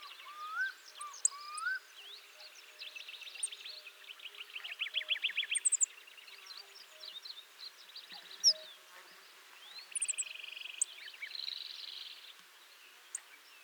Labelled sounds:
Chestnut-eared Bunting (Emberiza fucata)
- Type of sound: alarm call
- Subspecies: fucata
- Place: Khingansky NR, Arkharinsky District, Amur Oblast, Russian Federation
- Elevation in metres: 260
- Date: 2010-06-19 07:30